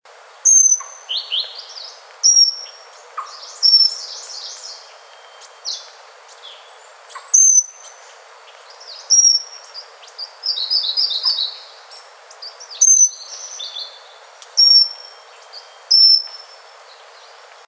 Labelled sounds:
Pygmy Cupwing (Pnoepyga pusilla)
- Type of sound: song
- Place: Ngoc Linh Nature Reserve, Đắk Glei District, Kon Tum, Vietnam
- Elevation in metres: 1900
- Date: 2023-03-11 17:00
- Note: Roadside vegetation